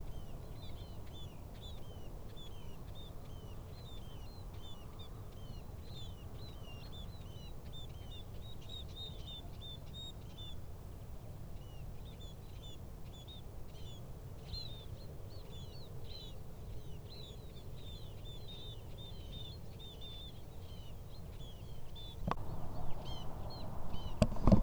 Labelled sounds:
Scaly-breasted Munia (Lonchura punctulata)
- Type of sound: call
- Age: adult
- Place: Moinho da Ordem, Portugal
- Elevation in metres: 0
- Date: 2022-12-02 09:10